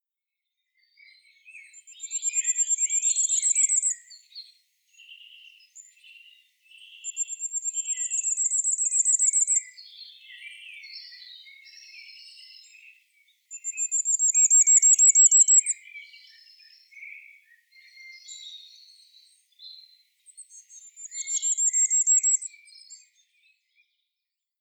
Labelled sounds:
Common Firecrest (Regulus ignicapilla)
- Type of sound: song
- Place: Recklinghausen, Ruhrgebiet, Nordrhein-Westfalen, Germany
- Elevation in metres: 60
- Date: 2017-03-26 17:49